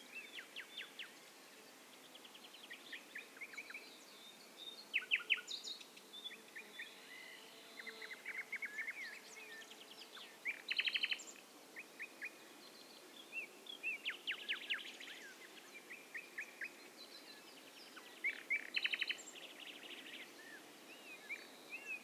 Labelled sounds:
Common Nightingale (Luscinia megarhynchos)
- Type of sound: song